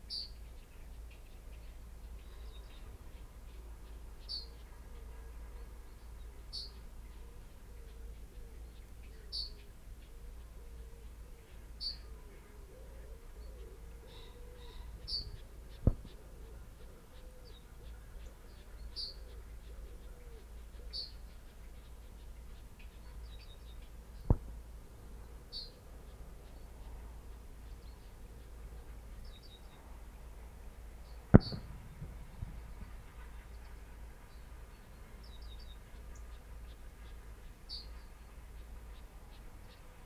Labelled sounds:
Yellowhammer (Emberiza citrinella)
- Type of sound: call